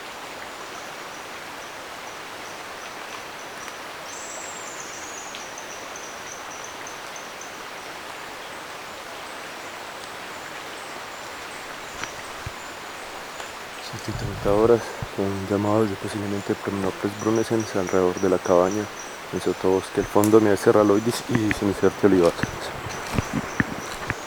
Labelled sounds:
Spotted Barbtail (Premnoplex brunnescens)
- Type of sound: song